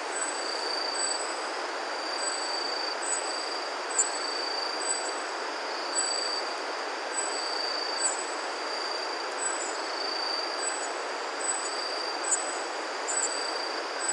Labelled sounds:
African Wood Owl (Strix woodfordii)
- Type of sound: call